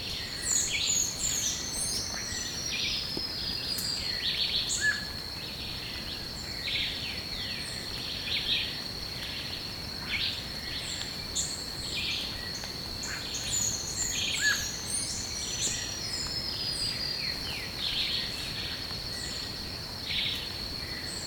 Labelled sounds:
Chestnut-headed Tanager (Thlypopsis pyrrhocoma)
- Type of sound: song